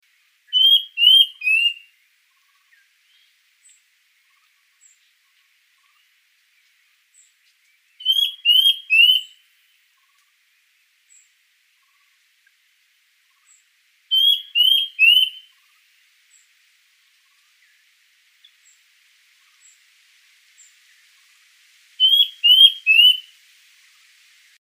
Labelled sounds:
Rufous-headed Parrotbill (Psittiparus bakeri)
- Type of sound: song
- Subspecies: magnirostris
- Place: Tam Dao National Park, Vietnam
- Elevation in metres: 1100
- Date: 2010-03-22